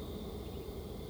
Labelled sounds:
Upland Sandpiper (Bartramia longicauda)
- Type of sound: nocturnal flight call
- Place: 3914 McKinley Street NW (Home 2022-Present), United States
- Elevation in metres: 100
- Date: 2023-09-25 22:22